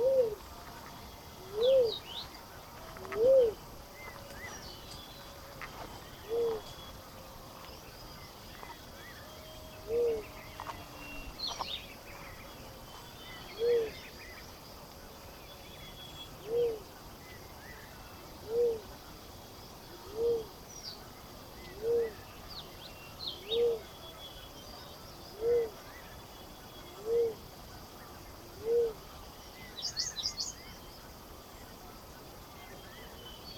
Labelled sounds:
Barred Cuckoo-Dove (Macropygia unchall)
- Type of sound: call